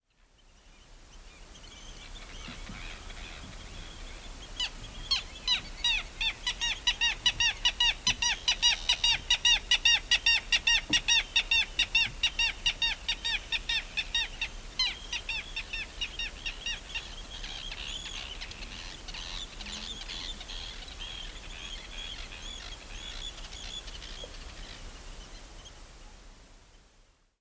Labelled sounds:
Little Gull (Hydrocoloeus minutus)
- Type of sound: call, flight call
- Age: adult, uncertain
- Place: Robertsfors Ö, Robertsfors Municipality, Västerbottens län, Sweden
- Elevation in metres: 0
- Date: 2021-07-05 22:00
- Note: Passive recording with Audiomoth 1.0